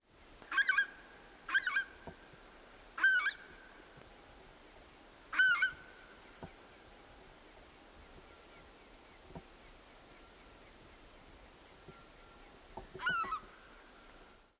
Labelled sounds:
Greater White-fronted Goose (Anser albifrons)
- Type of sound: flight call
- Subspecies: albifrons
- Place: Koitjärve, Kuusalu Parish, Harju maakond, Estonia
- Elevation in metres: 90
- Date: 2021-03-26 19:30